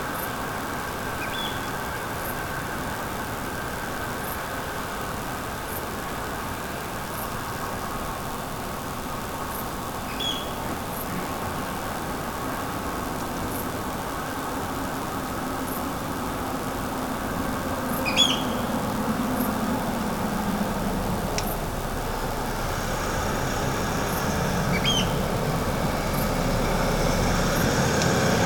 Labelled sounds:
Eurasian Oystercatcher (Haematopus ostralegus)
- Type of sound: nocturnal flight call
- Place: Great Britain (near Highbridge), Somerset, England, United Kingdom
- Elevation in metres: 10
- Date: 2022-08-22 00:49